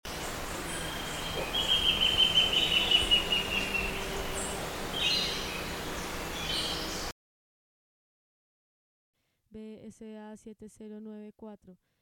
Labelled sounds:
Western Fire-eye (Pyriglena maura)
- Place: PNN Cueva de los Guácharos, Colombia
- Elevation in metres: 1810
- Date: 2001-01-11